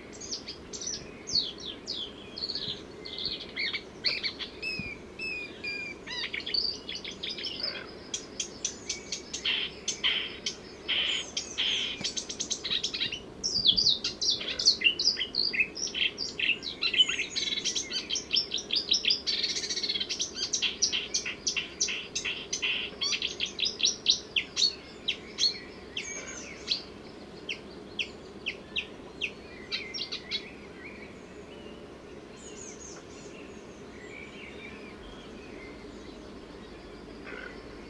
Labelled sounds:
Marsh Warbler (Acrocephalus palustris)
- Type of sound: song